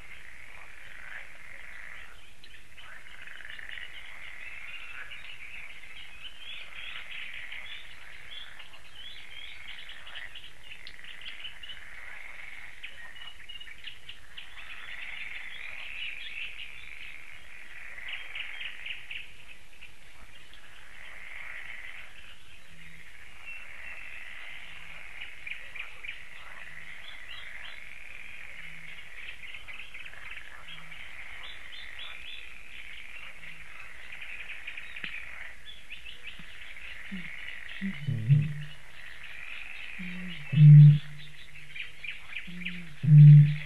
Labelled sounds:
Eurasian Bittern (Botaurus stellaris)
- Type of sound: song